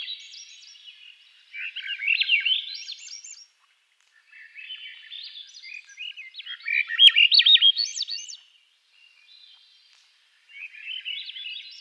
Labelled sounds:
Swainson's Thrush (Catharus ustulatus)
- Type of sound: song